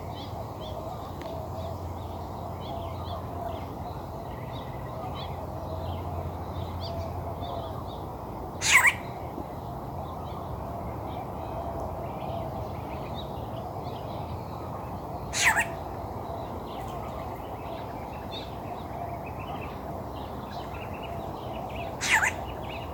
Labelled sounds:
Green Oriole (Oriolus flavocinctus)
- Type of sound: call